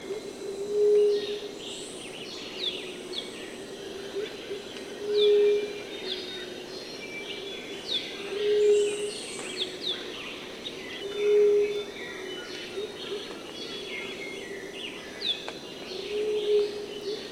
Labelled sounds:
Ruddy Quail-Dove (Geotrygon montana)